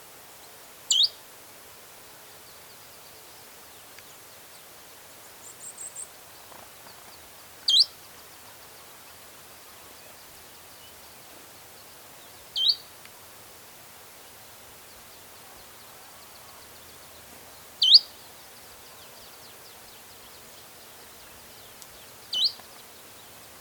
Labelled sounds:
Canary Islands Chiffchaff (Phylloscopus canariensis)
- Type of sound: call
- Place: Tenerife (near Vilaflor), Santa Cruz de Tenerife, Canarias, Spain
- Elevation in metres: 1400
- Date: 2017-01-10 09:00
- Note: Zoom H4n and Sennheiser ME66